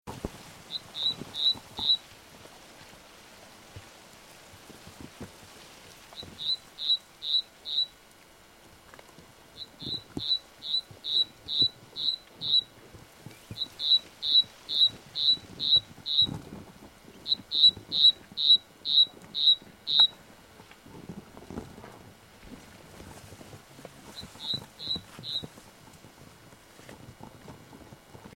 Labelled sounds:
Benguet Bush Warbler (Locustella seebohmi)
- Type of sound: song
- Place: Luzon; Mt. Polis, Philippines
- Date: 2010-04-12
- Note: Previously published on AVoCet as AV10658. Certainty: 100%. ID determined by: not specifically indicated; recordist normally sees birds recorded and indicates if any question; distinctive. GPS: estimate from GPS